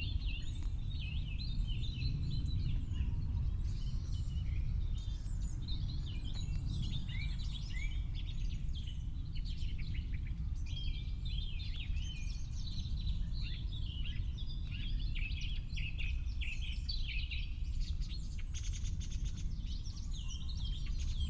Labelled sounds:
European Robin (Erithacus rubecula)
- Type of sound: song